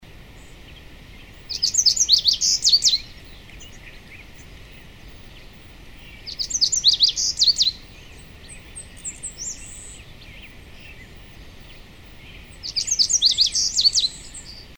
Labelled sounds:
Lazuli Bunting (Passerina amoena)
- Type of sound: song
- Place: Martin Rd, Skagit Co., WA, United States
- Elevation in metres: 73
- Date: 2009-06-25 7:35